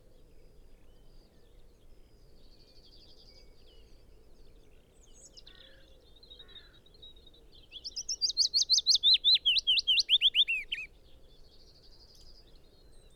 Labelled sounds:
Willow Warbler (Phylloscopus trochilus)
- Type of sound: song